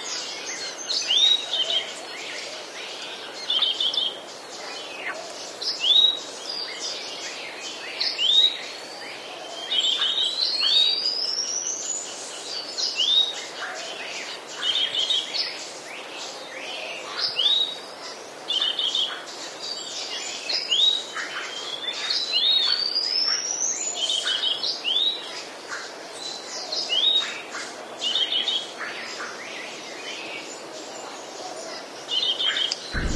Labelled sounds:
Orange-bellied Euphonia (Euphonia xanthogaster)
- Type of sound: song